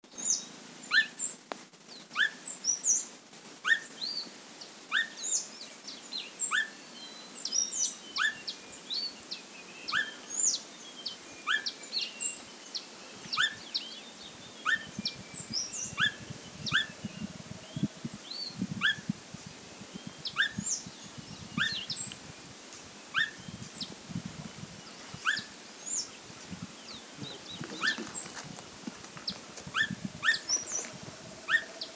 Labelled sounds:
Blackish Tapaculo (Scytalopus latrans)
- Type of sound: call
- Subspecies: latrans
- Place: Pululahua área de picnic Moraspungo, Ecuador
- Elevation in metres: 3000
- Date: 2021-01-20 07:14